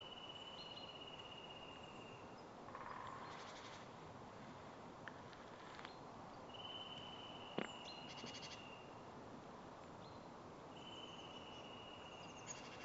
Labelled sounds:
Eurasian Nuthatch (Sitta europaea)
- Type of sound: song
- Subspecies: rossica
- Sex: male
- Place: Cheboksary, gorod Cheboksary, Chuvashia, Russian Federation
- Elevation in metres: 180
- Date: 2013-03-23 10:00